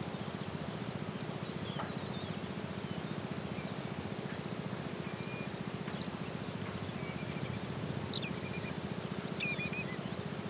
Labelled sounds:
Western Yellow Wagtail (Motacilla flava)